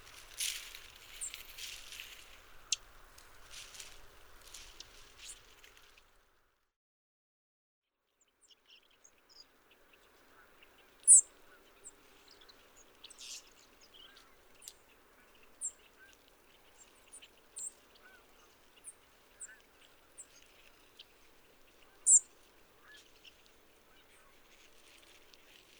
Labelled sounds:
LeConte's Sparrow (Ammospiza leconteii)